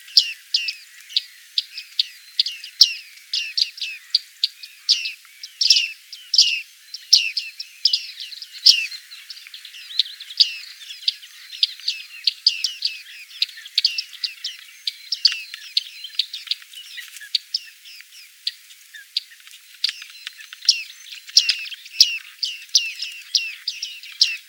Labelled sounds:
Bearded Reedling (Panurus biarmicus)
- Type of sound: alarm call, call
- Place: Vauvert, Gard, Occitanie, France
- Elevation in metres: 0
- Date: 2017-03-05 07:00